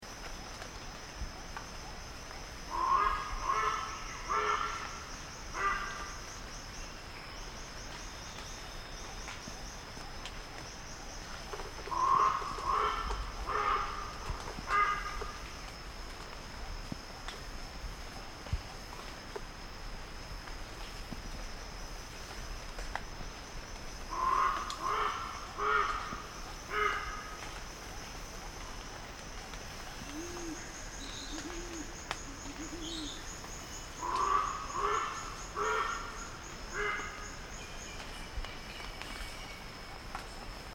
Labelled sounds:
Black-billed Brushturkey (Talegalla fuscirostris)
- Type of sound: song
- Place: Varirata National Park, Central Province, Papua New Guinea
- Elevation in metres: 750
- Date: 1996-08-19
- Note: Reference: NG6-7: 1:25:50-1:28:00